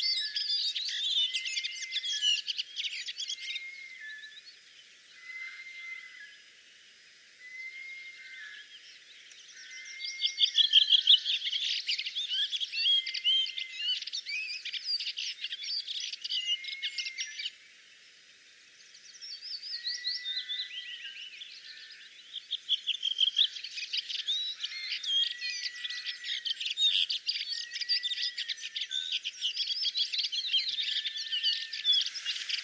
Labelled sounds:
Redwing (Turdus iliacus)
- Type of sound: song